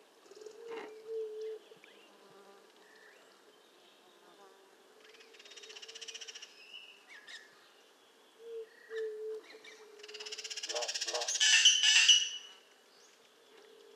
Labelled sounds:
Mexican Cacique (Cassiculus melanicterus)
- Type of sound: call